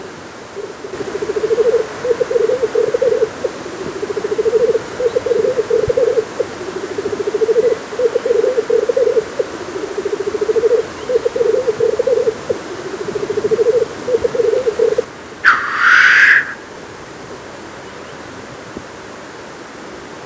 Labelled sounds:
Black Grouse (Lyrurus tetrix)
- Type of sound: call, song
- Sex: female, male
- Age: adult
- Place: Mjelde, Tromsø, Norway
- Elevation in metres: 0
- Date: 2021-05-01 08:00
- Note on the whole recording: Mixpre3 II Telinga